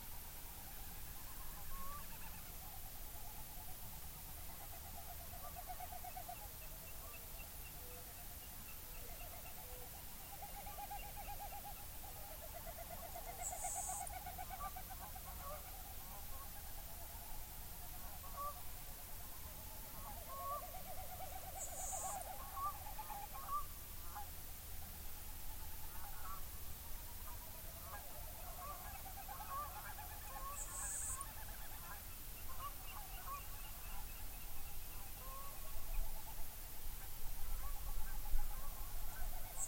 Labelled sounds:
Wilson's Snipe (Gallinago delicata)